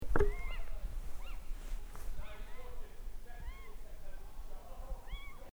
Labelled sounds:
Little Owl (Athene noctua)
- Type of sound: call
- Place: Great Britain (near North Luffenham), Rutland, England, United Kingdom
- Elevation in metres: 90
- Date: 2021-07-16 22:00